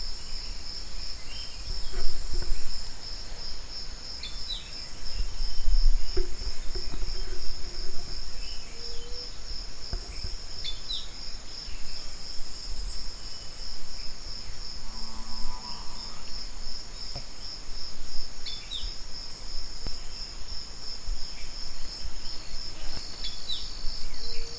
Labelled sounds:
Striolated Manakin (Machaeropterus striolatus)
- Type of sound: song
- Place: vereda Pajonal, Anorí, Antioquia, Colombia
- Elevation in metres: 1100
- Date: 2016-04-06 07:00
- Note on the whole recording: One male displaying in a exposed branch undergrown in forest interior of foothill forest. Some edition (deleting) applied due noise. Recording distance was 7 meters